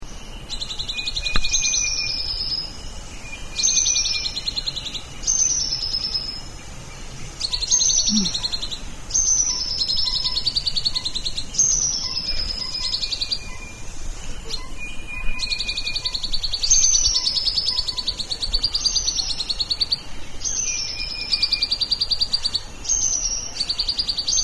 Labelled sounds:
Fork-tailed Sunbird (Aethopyga christinae)
- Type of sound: song
- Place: Daqing Valley, Hangzhou Shi, Zhejiang Sheng, China
- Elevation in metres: 110
- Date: 2013-06-10 07:30